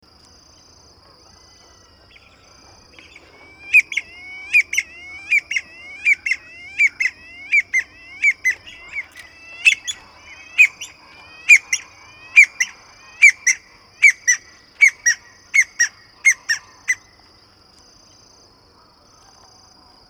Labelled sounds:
Great Rufous Woodcreeper (Xiphocolaptes major)
- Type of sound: song
- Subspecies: remoratus
- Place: Pousada Piuval, Transpantaneira km 12, MT, Brazil
- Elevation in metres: 120
- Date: 2013-08-06 08:00
- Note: natural vocalization; songs from a pair of birds, with the first two notes off focus. Habitat was fairly open savannah with scattered trees and shrubs, one of which the pair of birds were perched in